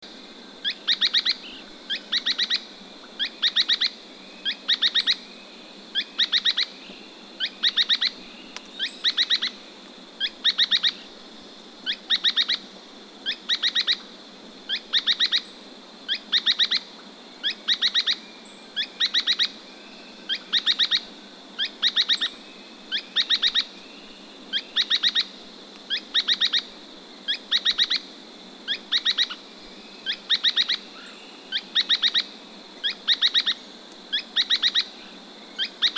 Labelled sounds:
Spix's Spinetail (Synallaxis spixi)
- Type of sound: song
- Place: São Miguel Arcanjo, São Paulo, Brazil
- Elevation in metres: 800
- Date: 2016-10-04 08:00
- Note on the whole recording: FCF2024 - Fonoteca Casa da Floresta